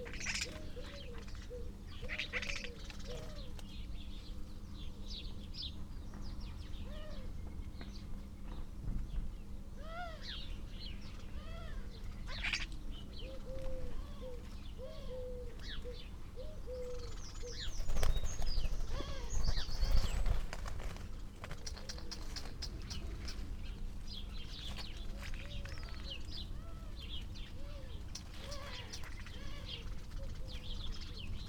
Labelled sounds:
Common Starling (Sturnus vulgaris)